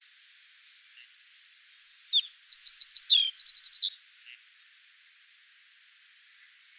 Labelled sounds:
Common Reed Bunting (Emberiza schoeniclus)
- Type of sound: song
- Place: Westbroek, De Bilt, Utrecht, Netherlands
- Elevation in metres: 0
- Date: 2016-05-27 12:00